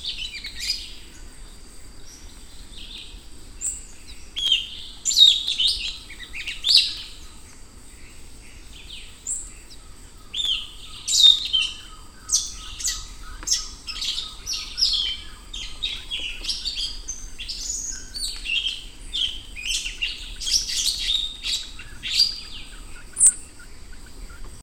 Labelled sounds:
Yellow-legged Thrush (Turdus flavipes)
- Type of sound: song